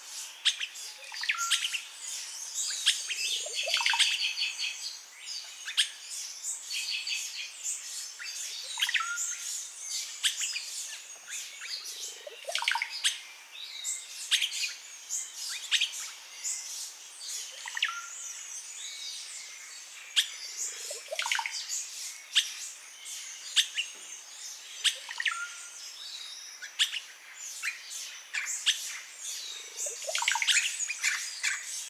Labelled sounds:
Streaked Flycatcher (Myiodynastes maculatus)
- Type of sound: call